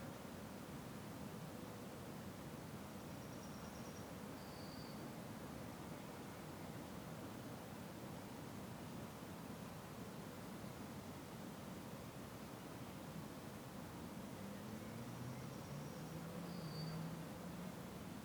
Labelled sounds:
Yellowhammer (Emberiza citrinella)